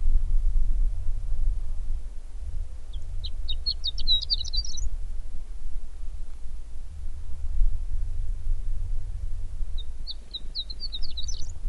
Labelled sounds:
Horned Lark (Eremophila alpestris)
- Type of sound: song